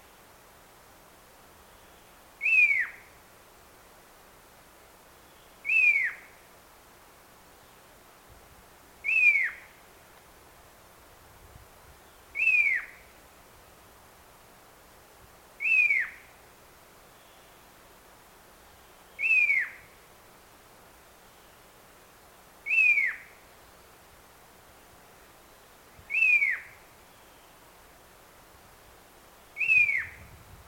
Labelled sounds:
Ocellated Tapaculo (Acropternis orthonyx)